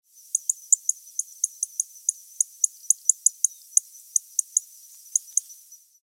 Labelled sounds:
Bay-capped Wren-Spinetail (Spartonoica maluroides)
- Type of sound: song
- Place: Puente Barral, 25 de Mayo, Buenos Aires, Argentina
- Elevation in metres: 25
- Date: 2006-04-02